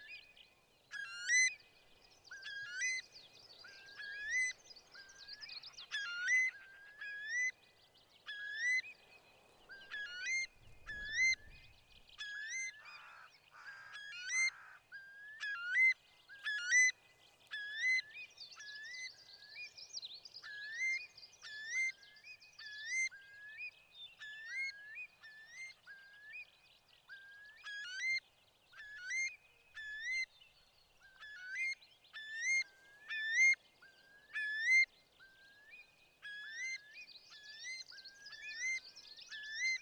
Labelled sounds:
Eurasian Curlew (Numenius arquata)